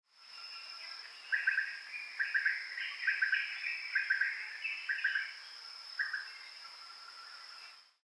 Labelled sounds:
Speckled Tinkerbird (Pogoniulus scolopaceus)
- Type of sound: song
- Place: Buhoma, Bwindi Impenetrable Forest, Uganda
- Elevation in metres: 1500
- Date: 2015-03-01 09:42